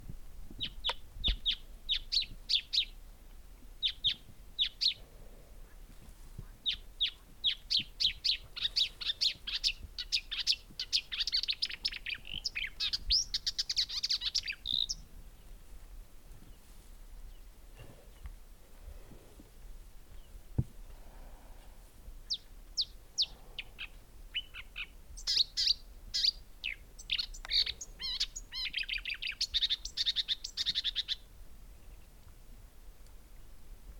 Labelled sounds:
Marsh Warbler (Acrocephalus palustris)
- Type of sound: song
- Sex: male
- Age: adult
- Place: Arrondissement d'Abbeville (near Ponthoile), Somme, Hauts-de-France, France
- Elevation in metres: 10
- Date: 2021-06-07 02:38